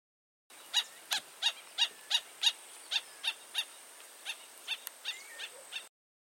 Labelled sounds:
White-backed Stilt (Himantopus melanurus)
- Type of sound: call, song
- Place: Nova Veneza, Santa Catarina, Brazil
- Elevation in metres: 100
- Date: 2012-10-20 10:30